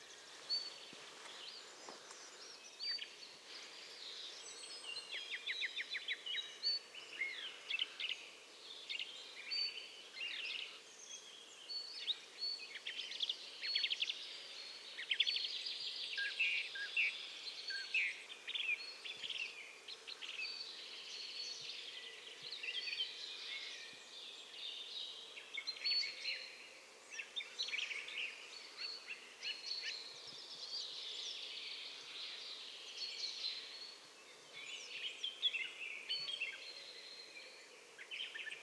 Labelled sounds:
Coal Tit (Periparus ater)
- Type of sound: alarm call, call
- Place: Grande-Rivière Château, Jura, Bourgogne-Franche-Comté, France
- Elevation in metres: 1100
- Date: 2021-03-31 07:30